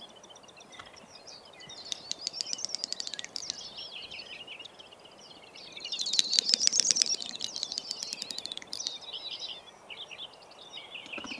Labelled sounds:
Great Snipe (Gallinago media)
- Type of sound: lekking display mail